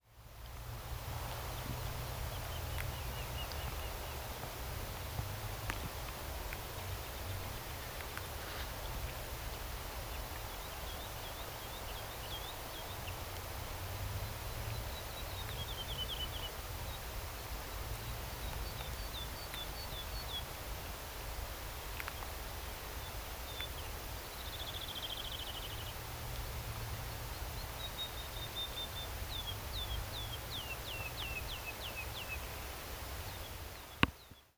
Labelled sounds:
Woodlark (Lullula arborea)
- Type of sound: song
- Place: Björke grustag Gävle, Sweden
- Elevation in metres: 20
- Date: 2022-03-20 09:30